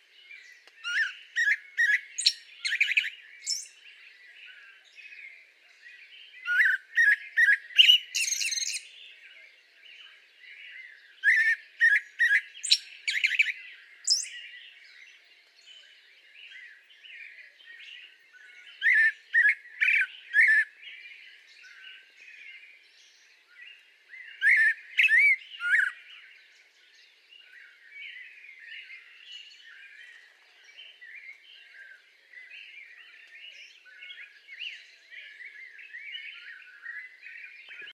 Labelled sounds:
Rufous-backed Thrush (Turdus rufopalliatus)